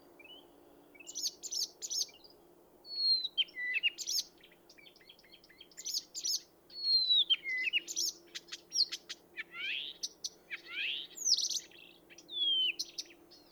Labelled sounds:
Blyth's Reed Warbler (Acrocephalus dumetorum)
- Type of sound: song